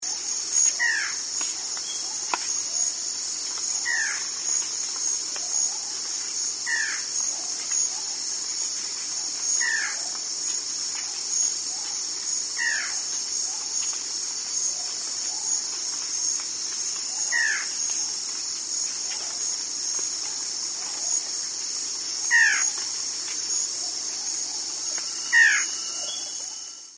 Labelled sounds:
Plain-winged Antshrike (Thamnophilus schistaceus)
- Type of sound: call
- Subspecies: schistaceus
- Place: Cristalino Jungle Lodge, MT, Brazil
- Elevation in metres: 50
- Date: 2000-09-05 16:52
- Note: Terra firme forest.Natural calls of female